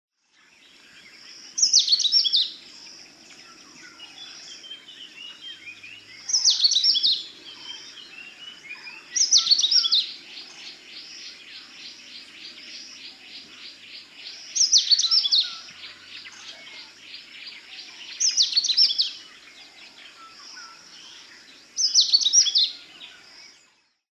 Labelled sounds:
Indian Robin (Copsychus fulicatus)
- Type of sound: song
- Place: Yala National Park, Sri Lanka
- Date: 2016-03-26 7:00